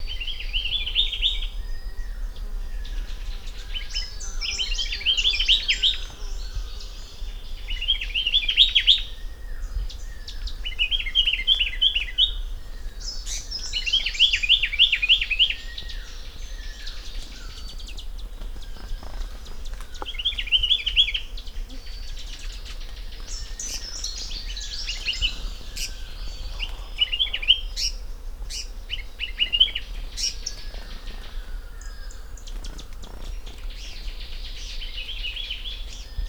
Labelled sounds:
Dark Newtonia (Newtonia amphichroa)
- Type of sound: song
- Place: Bemanevika, Bealanana District, Mahajanga Province, Madagascar
- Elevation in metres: 1600
- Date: 2020-12-04 08:50